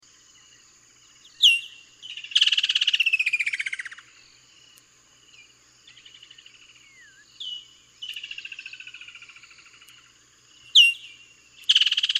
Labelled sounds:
Woodland Kingfisher (Halcyon senegalensis)
- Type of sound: call
- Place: Kruger NP, South Africa
- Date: 2007-01-07